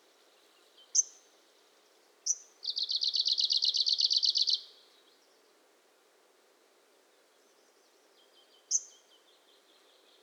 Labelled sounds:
Arctic Warbler (Phylloscopus borealis)